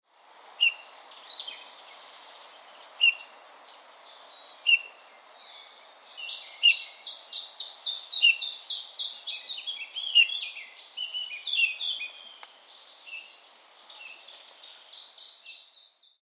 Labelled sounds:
Eurasian Bullfinch (Pyrrhula pyrrhula)
- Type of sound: call
- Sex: male
- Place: Paseo das Telleiras, Catoira, Pontevedra, Galicia, Spain
- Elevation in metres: 0
- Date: 2022-06-09 12:30